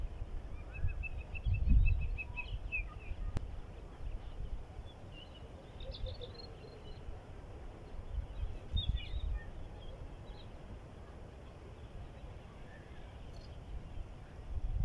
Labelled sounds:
Grasshopper Buzzard (Butastur rufipennis)
- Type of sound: call
- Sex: female
- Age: adult
- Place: University Campus, Maiduguri, Borno, Nigeria
- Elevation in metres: 340
- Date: 2021-05-11 18:00
- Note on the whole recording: Several low volume vocalizations by a lone female such as at 0:00, 1:04, 1:10 & 1:20. This was followed by a male flying in from a neighbouring tree to begin copulation starting at 1:27